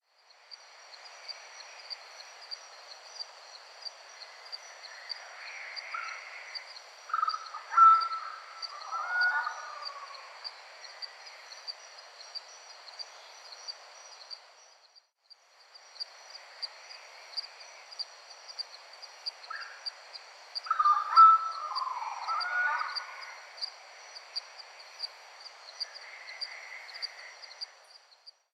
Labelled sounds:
Orange-footed Scrubfowl (Megapodius reinwardt)
- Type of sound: song
- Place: Iron Range NP, Queensland, Australia
- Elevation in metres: 40
- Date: 2013-07-22 05:30
- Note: Recorded in the early morning from our tent. The birds were calling rather far from the campsite. Recording modified slightly: high-pass filtering (< 600 Hz); amplifying, some noise removal